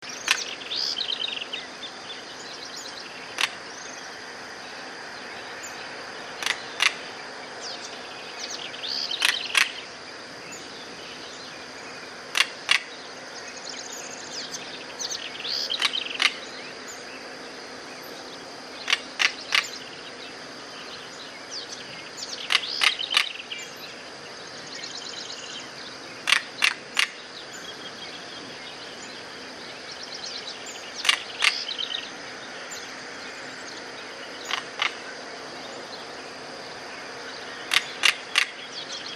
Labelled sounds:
Crested Caracara (Caracara plancus)
- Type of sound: call
- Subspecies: plancus
- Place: Coletivo Itajaí - Ponto 2981 (near Itajaí), Itajaí, Santa Catarina, Brazil
- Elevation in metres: 10
- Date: 2012-11-27 08:00